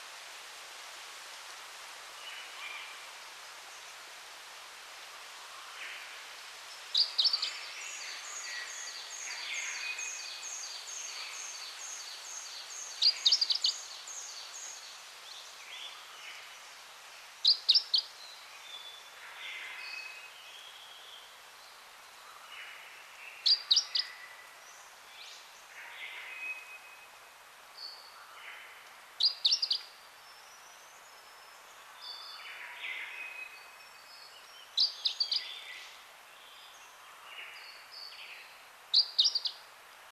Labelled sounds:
Pink Robin (Petroica rodinogaster)
- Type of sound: song